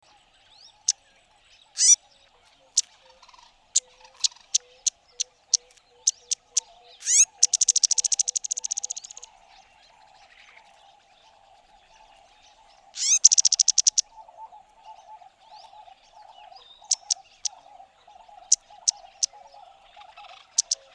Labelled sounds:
Foxy Cisticola (Cisticola troglodytes)
- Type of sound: call, song
- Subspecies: ferrugineus
- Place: Gambela, Dembidolo Road, Ethiopia
- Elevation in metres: 550
- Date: 2014-12-17 07:30
- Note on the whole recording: natural vocalization; calls and what I think is song from a bird moving low through dense grass and brush in dry savannah